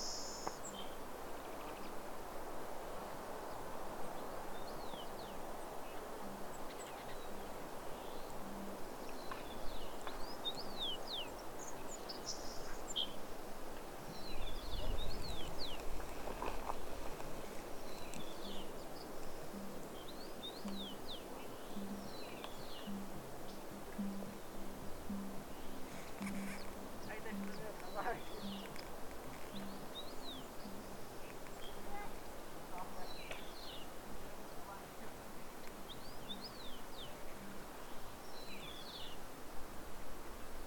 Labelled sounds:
Savannah Sparrow (Passerculus sandwichensis)
- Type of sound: song